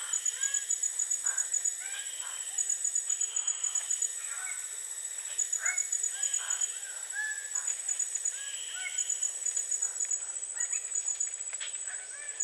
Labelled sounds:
Greater Bird-of-paradise (Paradisaea apoda)
- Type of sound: call